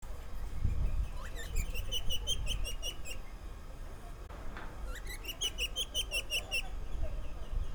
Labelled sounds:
Reeves's Pheasant (Syrmaticus reevesii)
- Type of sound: song
- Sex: male
- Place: Moscow Zoo, Russian Federation
- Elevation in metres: 140
- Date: 2019-04-20 11:30
- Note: Aviary of the Moscow Zoo